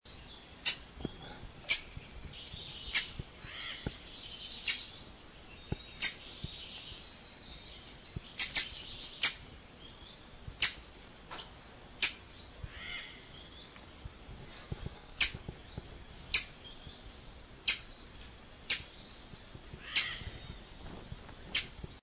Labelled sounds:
Buff-browed Foliage-gleaner (Syndactyla rufosuperciliata)
- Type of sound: call
- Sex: female, male
- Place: Río Arazayal, Orán, Salta -22.40, -64.25, Argentina
- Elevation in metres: 600
- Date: 1987-07-21 07:00
- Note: Calls from one bird of unknown sex